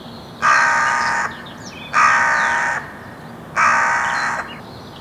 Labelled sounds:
Carrion Crow (Corvus corone)
- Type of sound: call
- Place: Baikal Ringing Station, Tankhoy, Irkutsk, Russian Federation
- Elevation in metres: 440
- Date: 2018-05-28